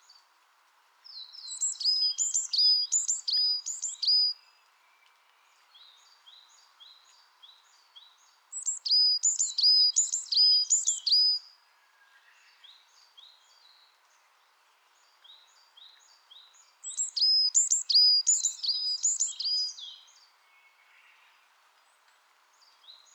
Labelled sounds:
Varied Tit (Sittiparus varius)
- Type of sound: song
- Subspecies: varius
- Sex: male
- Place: Yamanakako, Minamitsuru District, Yamanashi, Japan
- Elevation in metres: 1000
- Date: 2009-06-06 07:30
- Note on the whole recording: Edge of mixed woodland. Normalised, 8dB NR, 24dB HP 1kHz